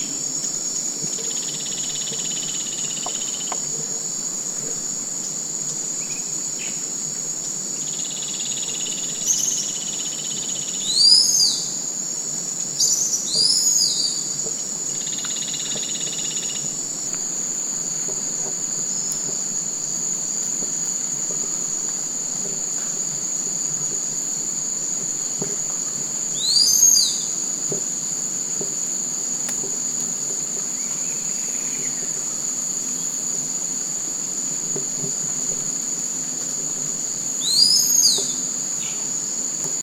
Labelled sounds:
Double-toothed Kite (Harpagus bidentatus)
- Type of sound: song